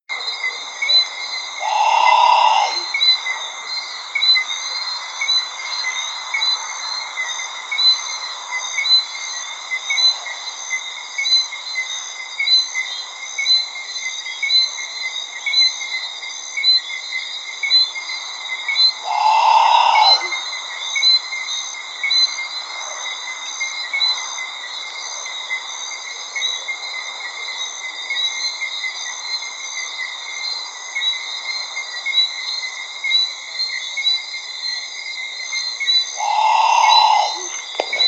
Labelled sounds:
Great Potoo (Nyctibius grandis)
- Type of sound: song
- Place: Matoury, Hôtel La Marmotte, French Guiana
- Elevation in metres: 20
- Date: 2017-08-06 21:30